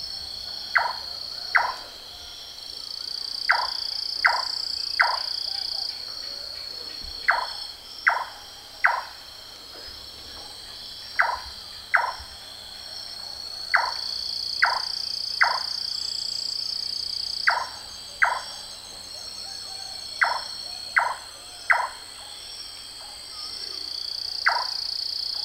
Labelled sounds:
Large-tailed Nightjar (Caprimulgus macrurus)
- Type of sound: song